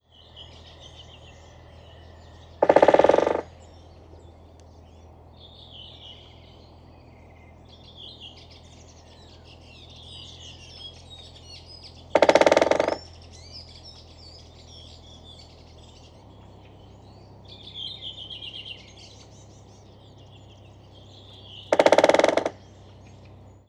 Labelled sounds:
Great Spotted Woodpecker (Dendrocopos major)
- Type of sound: drumming
- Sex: male
- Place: Baggböle, Umeå, Västerbottens län, Sweden
- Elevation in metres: 10
- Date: 2019-05-06 09:00